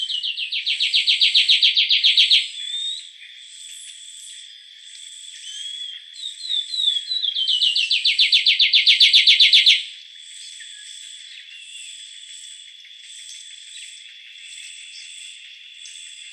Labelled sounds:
Riverbank Warbler (Myiothlypis rivularis)
- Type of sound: song
- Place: Km 67 area, Bolivar, Venezuela
- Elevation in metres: 100
- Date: 1994-10-21 08:30
- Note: ID certainty 100%. (Archiv. tape 13 side A track 37 seq. A)